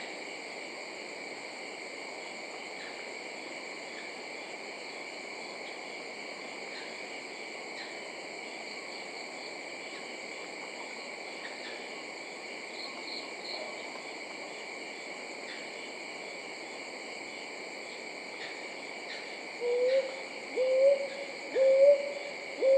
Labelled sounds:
Brown Hawk-Owl (Ninox scutulata)
- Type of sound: song